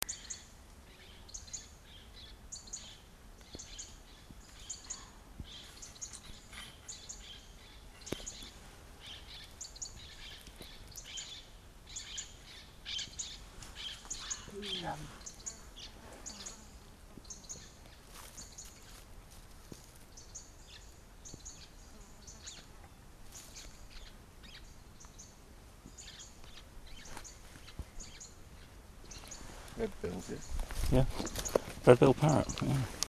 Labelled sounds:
Red-billed Parrot (Pionus sordidus)
- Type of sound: call
- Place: RNA El Dorado, Sierra de Santa Marta, Magdalena, Colombia
- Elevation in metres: 1800